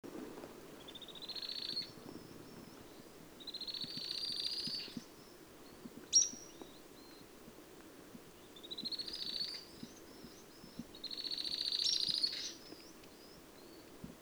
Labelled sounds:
White-chinned Thistletail (Asthenes fuliginosa)
- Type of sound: call, song
- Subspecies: plengei
- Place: Santa Barbara, Sector San Martin, PN Yanachaga-Chemillen, Pasco, Peru
- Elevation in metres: 3450
- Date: 2010-08-18 18:02